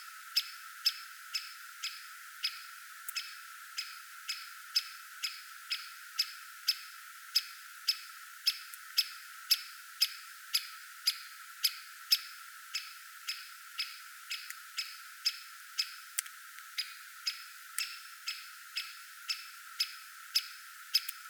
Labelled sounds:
Great Spotted Woodpecker (Dendrocopos major)
- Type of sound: call